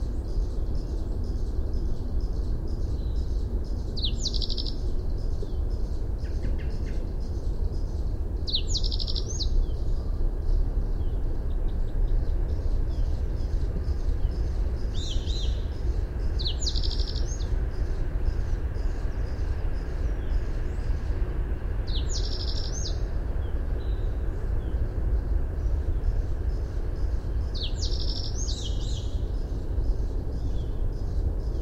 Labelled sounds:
Yellow-eyed Junco (Junco phaeonotus)